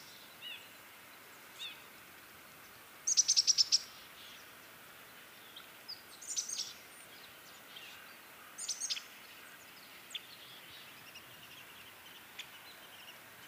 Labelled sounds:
Mountain Chickadee (Poecile gambeli)
- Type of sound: call